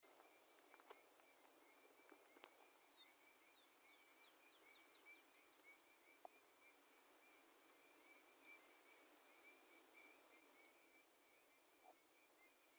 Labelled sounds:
Sickle-winged Nightjar (Eleothreptus anomalus)
- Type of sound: song
- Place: Vila Velha State Park, Paraná state, Brazil
- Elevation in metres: 815
- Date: 2006-11-05 19:30
- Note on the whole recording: Thin 'pit' note was natural song from single bird perched on bracken ferns in swale amid grassland